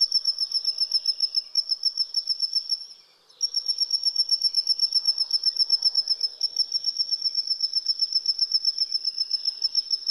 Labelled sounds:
Pennant-winged Nightjar (Caprimulgus vexillarius)
- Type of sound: song